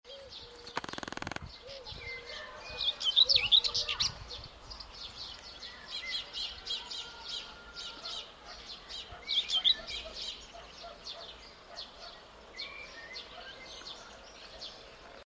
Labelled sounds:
Common Whitethroat (Curruca communis)
- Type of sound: song
- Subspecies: communis
- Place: Toky, Pidvolochys'kyi district, Ternopil's'ka oblast, Ukraine
- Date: 2017-05-06 10:50